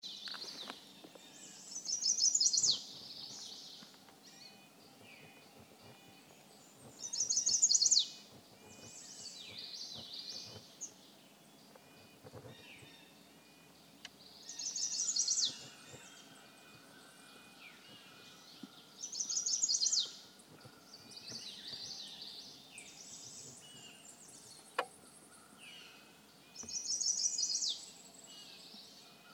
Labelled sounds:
Chestnut-sided Warbler (Setophaga pensylvanica)
- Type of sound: song
- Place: Danby (near Spencer), Tompkins County, New York, United States
- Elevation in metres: 460
- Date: 2020-06-05 07:30